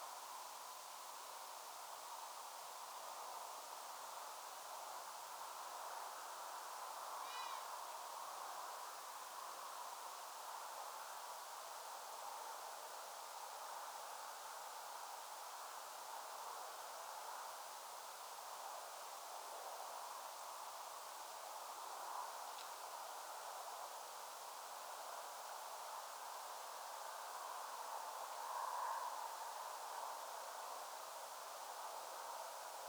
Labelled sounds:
Long-eared Owl (Asio otus)
- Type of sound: song